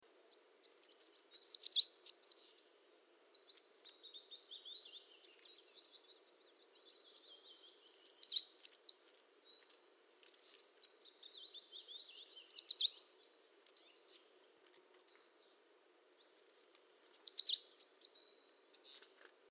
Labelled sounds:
Eurasian Treecreeper (Certhia familiaris)
- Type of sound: aberrant, song
- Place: Hamra NP, Ljusdal Municipality, Gävleborgs län, Sweden
- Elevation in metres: 420
- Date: 2021-06-07 00:00